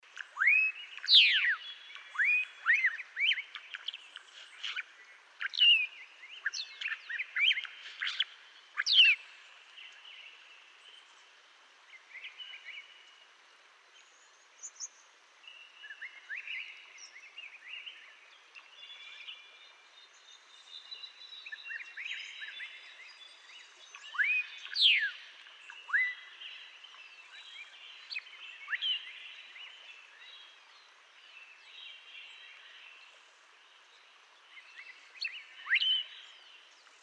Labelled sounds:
Melodious Blackbird (Dives dives)